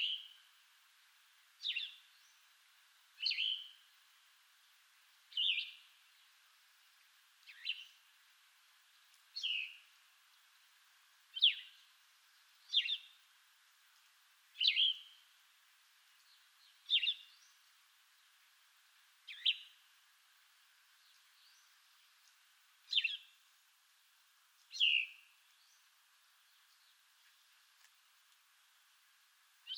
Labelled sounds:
Plumbeous Vireo (Vireo plumbeus)
- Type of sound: song